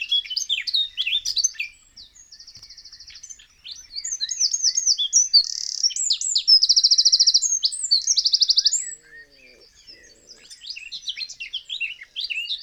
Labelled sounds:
Eurasian Blackcap (Sylvia atricapilla)
- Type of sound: song